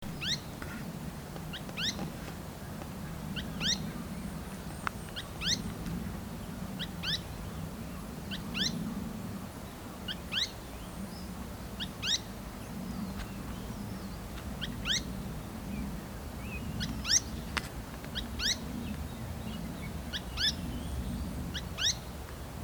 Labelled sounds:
Azara's Spinetail (Synallaxis azarae)
- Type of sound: song
- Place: Mesenia Santa Ines, Andes Antioquia, Colombia
- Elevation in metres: 2400
- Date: 2014-06-29 09:30